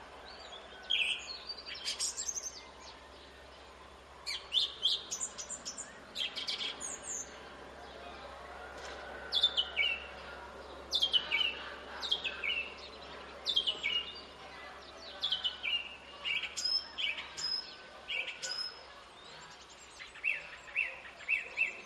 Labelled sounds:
Song Thrush (Turdus philomelos)
- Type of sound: song